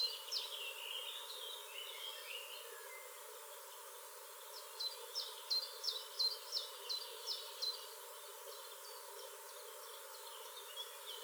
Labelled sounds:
Common Chiffchaff (Phylloscopus collybita)
- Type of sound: song